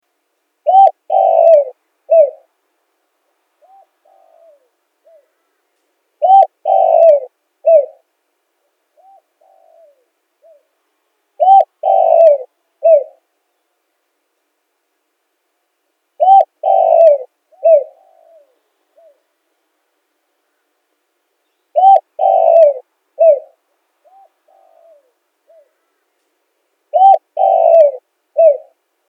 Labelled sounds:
Spotted Dove (Spilopelia chinensis)
- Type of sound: song
- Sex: male
- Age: adult
- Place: Brisbane Ranges NP, Melton, Victoria, Australia
- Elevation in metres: 360
- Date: 2019-03-14 10:30